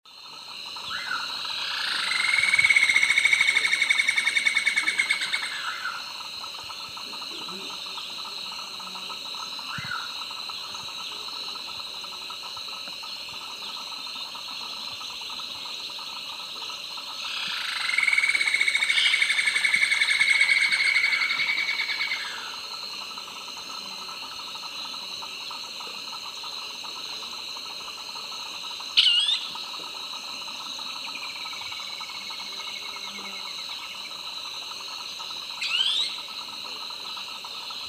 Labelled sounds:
Cinnamon-throated Woodcreeper (Dendrexetastes rufigula)
- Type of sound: call, duet
- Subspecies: devillei
- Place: Sucumbíos: 'La Selva Jungle Lodge', n bank Río Napo, Ecuador
- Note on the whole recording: Moore et al. 2013: Bird Sounds of Ecuador DVD At dawn. Locality uncertain, either Napo or Sucumbíos